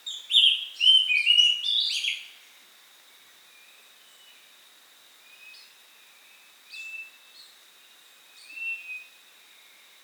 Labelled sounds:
Rusty-breasted Cuckoo (Cacomantis sepulcralis)
- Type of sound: song